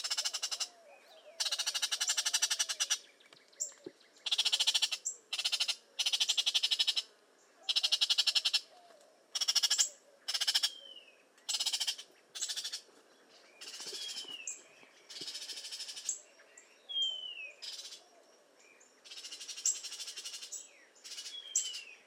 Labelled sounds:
Streak-backed Oriole (Icterus pustulatus)
- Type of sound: call